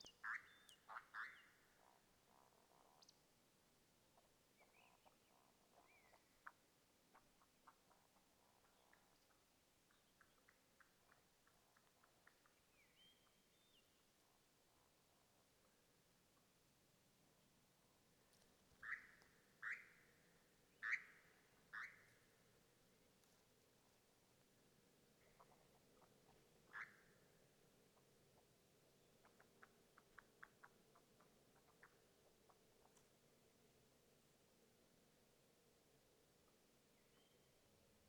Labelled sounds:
European Nightjar (Caprimulgus europaeus)